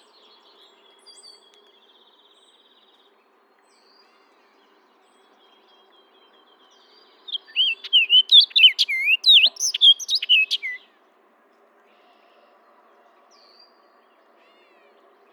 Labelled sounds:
Orchard Oriole (Icterus spurius)
- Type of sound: song